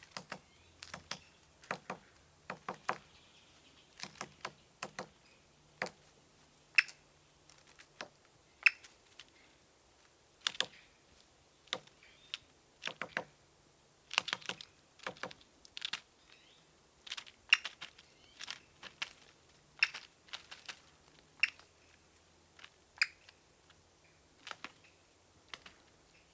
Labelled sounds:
Black-backed Woodpecker (Picoides arcticus)